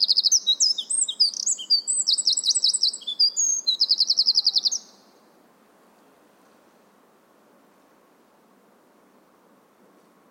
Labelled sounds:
Eurasian Wren (Troglodytes troglodytes)
- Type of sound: song